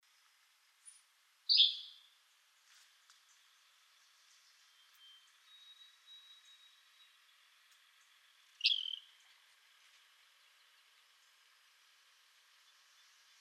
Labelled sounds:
Yellow-bellied Flycatcher (Empidonax flaviventris)
- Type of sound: song
- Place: Parker Lake, near Fort Nelson, British Columbia, Canada
- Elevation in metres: 400
- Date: 2014-06-17 06:21